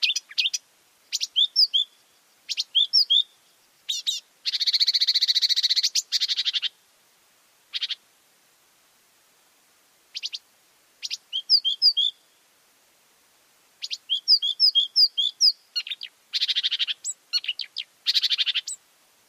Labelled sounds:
Marsh Warbler (Acrocephalus palustris)
- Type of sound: song